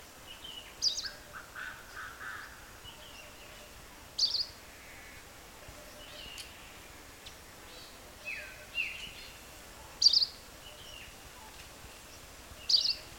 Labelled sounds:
Two-barred Warbler (Phylloscopus plumbeitarsus)
- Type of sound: call
- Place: Sabsadao Station, Thablan National Park, Thailand
- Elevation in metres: 280
- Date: 2014-03-11 10:30
- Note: One a few m up in tree. In open forest with tall trees in grassland, east of ranger station